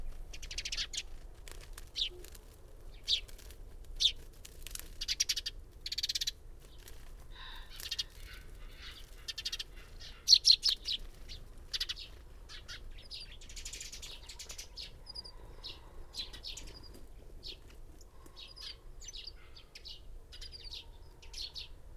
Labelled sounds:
Eurasian Tree Sparrow (Passer montanus)
- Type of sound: call
- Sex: female, male
- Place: Ryedale District (near West Lutton), North Yorkshire, England, United Kingdom
- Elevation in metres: 100
- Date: 2014-01-05 07:54
- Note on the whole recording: Tree sparrow soundscape ... not filtered ... parabolic ... five /six birds near to a possible nest site